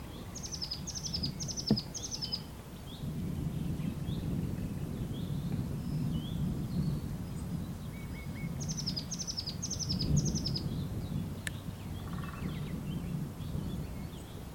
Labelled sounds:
Eurasian Blue Tit (Cyanistes caeruleus)
- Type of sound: song
- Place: Rhein-Kreis Neuss (near Dormagen), Düsseldorf, Nordrhein-Westfalen, Germany
- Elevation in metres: 50
- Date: 2022-04-17 15:00
- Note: Hi, this could be an Lasurmeise / Azure tit / Cyanistes cyanus (similar XC485554), but these are not resident here (North Rhine-Westphalia/Germany), they live far more eastern, in Ukraine, Russia... and are only very rare guests western of that. Next would be Blaumeise / Eurasian blue tit / Cyanistes caeruleus, from same family? What do you say?